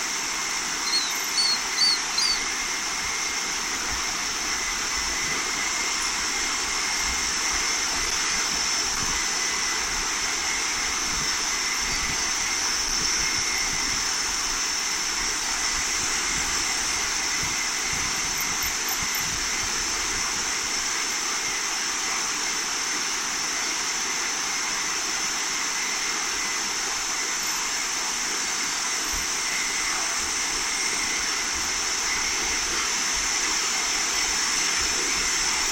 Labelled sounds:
Dwarf Sparrowhawk (Accipiter nanus)
- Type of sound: call